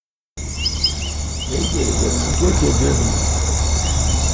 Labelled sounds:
White-faced Whistling Duck (Dendrocygna viduata)
- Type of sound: call
- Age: adult
- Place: University Campus, Maiduguri, Borno, Nigeria
- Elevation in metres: 340
- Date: 2020-10-11 22:00
- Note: Night flight